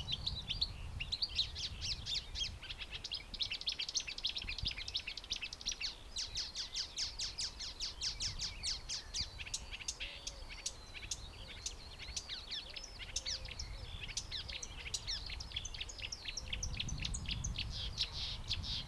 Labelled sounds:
Marsh Warbler (Acrocephalus palustris)
- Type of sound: song